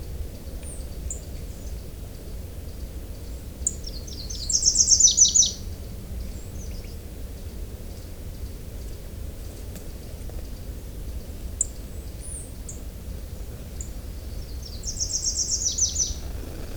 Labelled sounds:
Slate-throated Whitestart (Myioborus miniatus)
- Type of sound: song
- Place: Tepenahuac Milpa Alta, Mexico
- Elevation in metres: 2600
- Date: 2021-01-31 07:00